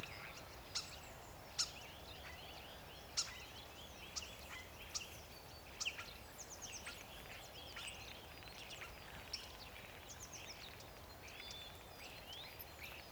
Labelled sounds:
Common Starling (Sturnus vulgaris)
- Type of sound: call
- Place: Bratislava, Bratislava IV, Bratislavský kraj, Slovakia
- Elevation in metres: 140
- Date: 2023-02-22 10:00
- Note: the riverine forest, cloudy, +10 degrees Celsius, no wind, high-passed